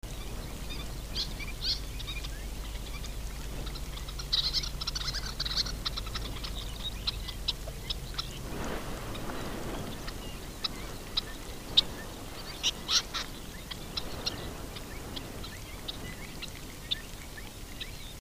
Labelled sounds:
Little Tern (Sternula albifrons)
- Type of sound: flight call
- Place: salinas de bonanza, sanlúcar de barrameda, cádiz, andalucía, Spain
- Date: 2016-06-18
- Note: Fuerte viento. Grabado en una zona donde la especie pesca. Es una tabla de salina cerca de una estación de bombeo de aguas la cual, al funcionar, levanta muchos animalillos de los cuáles se alimentan diversas especies de aves